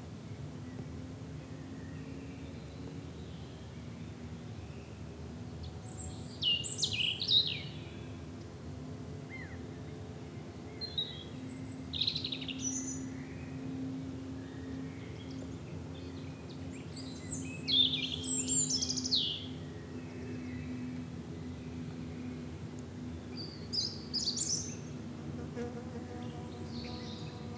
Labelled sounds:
European Robin (Erithacus rubecula)
- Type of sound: song